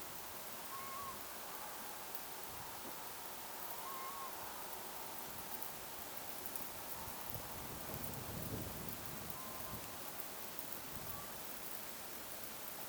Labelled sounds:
Little Owl (Athene noctua)